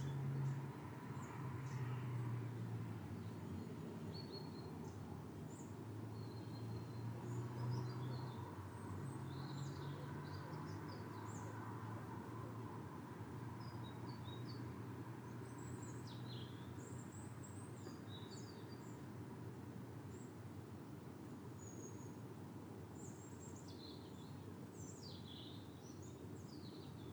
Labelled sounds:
Eurasian Blue Tit (Cyanistes caeruleus)
- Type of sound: call